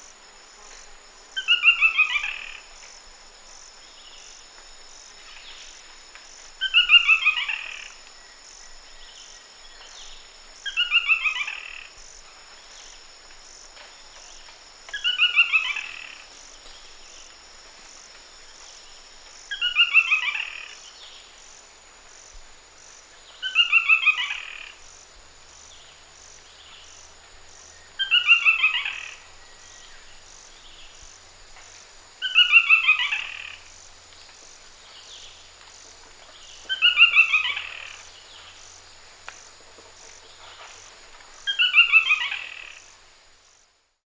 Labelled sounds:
Buff-throated Foliage-gleaner (Automolus ochrolaemus)
- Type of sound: canto